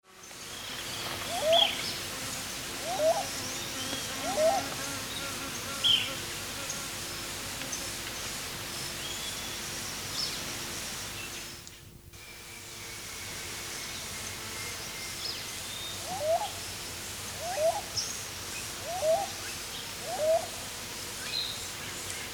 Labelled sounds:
Ecuadorian Ground Dove (Columbina buckleyi)
- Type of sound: song
- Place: El Oro: El Cubo, Arenillas Ecological Reserve, Ecuador
- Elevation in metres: 30
- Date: 2002-08-04 9:15